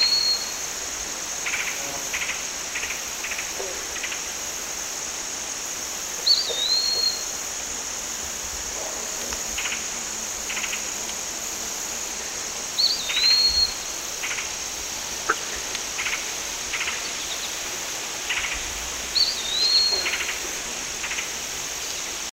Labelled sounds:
Eastern Wood Pewee (Contopus virens)
- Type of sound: song